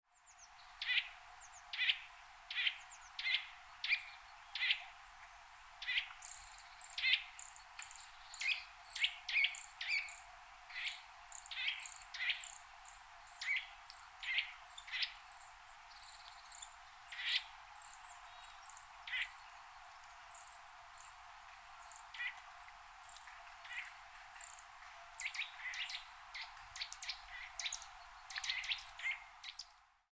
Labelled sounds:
Eurasian Nuthatch (Sitta europaea)
- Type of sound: call
- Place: Gmina Iłowo-Osada (near Iłowo-Osada), Działdowo County, Warmian-Masurian Voivodeship, Poland
- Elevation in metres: 150
- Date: 2013-12-29 09:30